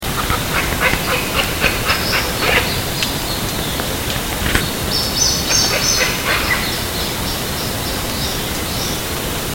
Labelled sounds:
Brazilian Teal (Amazonetta brasiliensis)
- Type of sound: song
- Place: Viçosa, Minas Gerais, Brazil
- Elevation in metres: 800
- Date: 2011-05-31 08:30